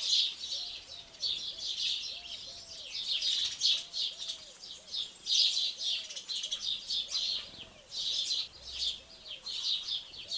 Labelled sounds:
House Sparrow (Passer domesticus)